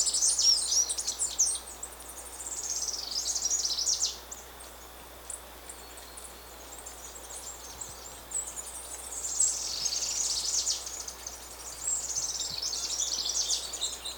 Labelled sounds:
Citrine Warbler (Myiothlypis luteoviridis)
- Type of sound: song